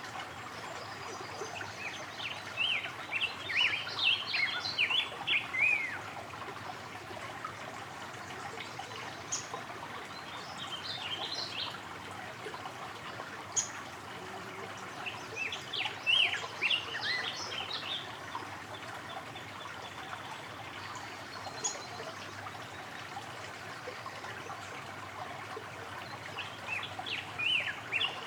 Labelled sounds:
Black-headed Grosbeak (Pheucticus melanocephalus)
- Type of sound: song